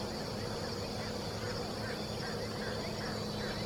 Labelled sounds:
Giant Snipe (Gallinago undulata)
- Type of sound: song
- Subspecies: gigantea
- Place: São Manuel, São Paulo, Brazil
- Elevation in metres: 550
- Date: 2018-09-19 19:30
- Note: Ave encontrada às margens do Rio Tietê, numa pastagem de Urocholoa sp